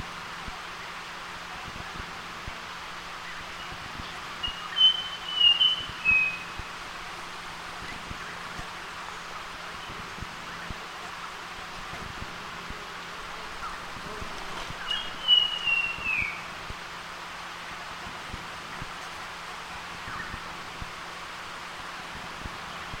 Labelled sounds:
Northern Fantail (Rhipidura rufiventris)